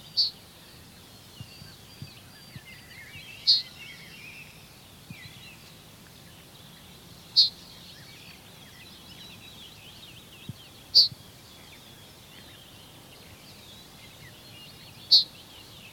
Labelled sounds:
Yellowhammer (Emberiza citrinella)